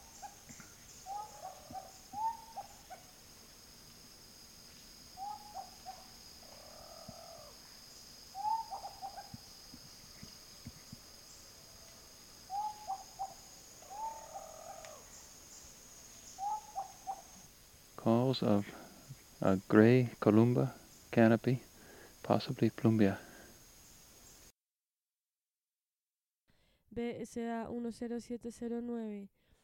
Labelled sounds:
Dusky Pigeon (Patagioenas goodsoni)
- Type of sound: song